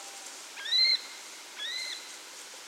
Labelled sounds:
Little Grebe (Tachybaptus ruficollis)
- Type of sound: call, nocturnal flight call
- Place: Raizeux, Yvelines, Île-de-France, France
- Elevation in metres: 130
- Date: 2021-04-12 02:30